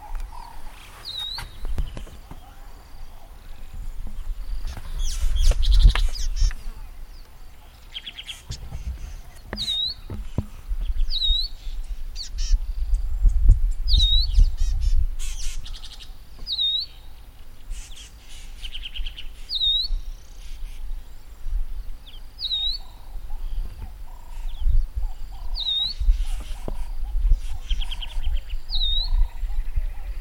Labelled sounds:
Yellow-throated Longclaw (Macronyx croceus)
- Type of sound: song
- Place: Lake Nakuru National Park, Kenya
- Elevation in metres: 1800
- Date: 2014-07-26 09:00